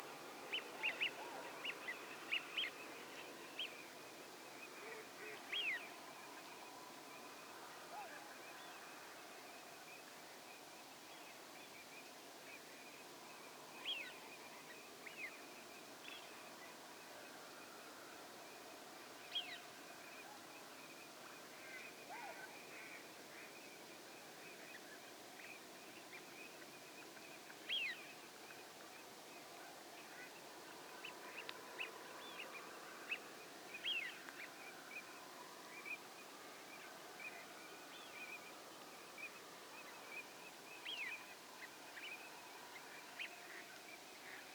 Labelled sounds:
Eurasian Wigeon (Mareca penelope)
- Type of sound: nocturnal flight call
- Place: Radonvilliers, Aube, Grand Est, France
- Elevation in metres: 140
- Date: 2022-01-01 00:00